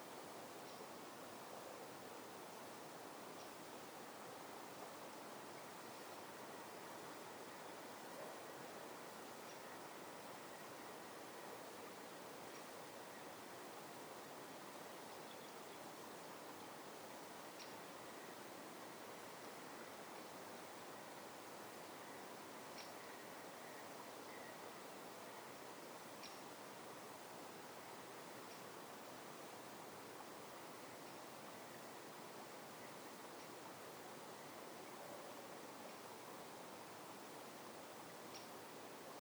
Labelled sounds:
Great Spotted Woodpecker (Dendrocopos major)
- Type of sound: alarm call